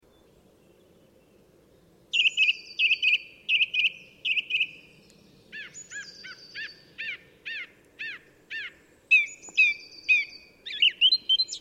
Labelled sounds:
Song Thrush (Turdus philomelos)
- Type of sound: song
- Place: Ternand, Rhône, Auvergne-Rhône-Alpes, France
- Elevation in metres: 650
- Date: 2019-04-13 07:30